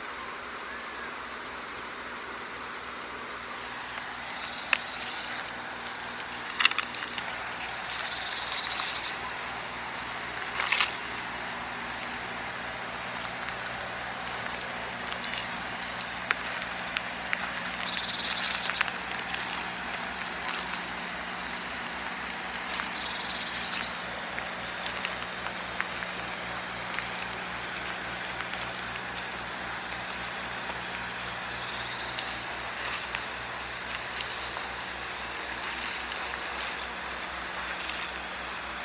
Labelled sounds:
Coal Tit (Periparus ater)